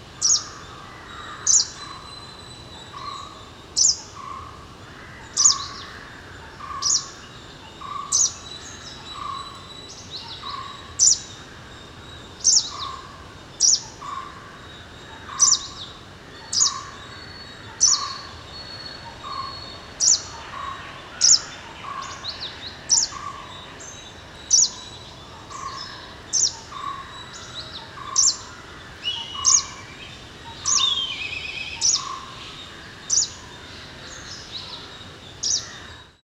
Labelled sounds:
Greenish Warbler (Phylloscopus trochiloides)
- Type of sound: call